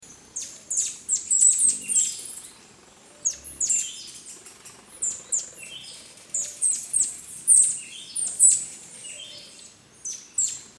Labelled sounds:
Golden Tanager (Tangara arthus)
- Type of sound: call
- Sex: female, male
- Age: adult
- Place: Mindo, Pichincha, Ecuador
- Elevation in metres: 2050
- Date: 2020-02-18 09:00